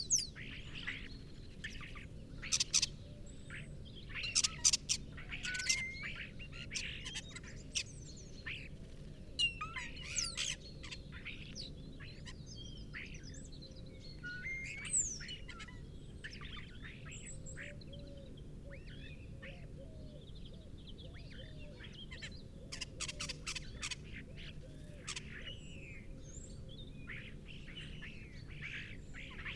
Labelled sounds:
Common Starling (Sturnus vulgaris)